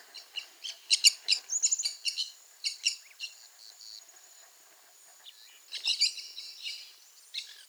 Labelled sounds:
Green-cheeked Parakeet (Pyrrhura molinae)
- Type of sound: call
- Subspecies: molinae
- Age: adult
- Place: near Atén, Franz Tamayo, Departamento de La Paz, Bolivia
- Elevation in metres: 1500
- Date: 2023-10-24 08:17
- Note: six in flight